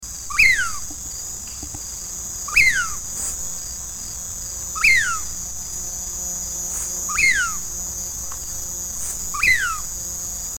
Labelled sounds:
Pauraque (Nyctidromus albicollis)
- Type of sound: song
- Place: Rio Canandé Reserve, Esmeraldas, Ecuador
- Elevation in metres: 800
- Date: 2009-08-02 20:00